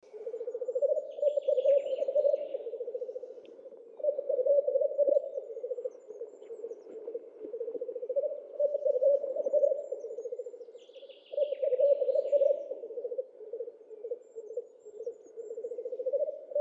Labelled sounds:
Black Grouse (Lyrurus tetrix)
- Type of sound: display lekking
- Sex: male
- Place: Ringsaker, Hedmark, Norway
- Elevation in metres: 650
- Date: 2018-04-14 06:14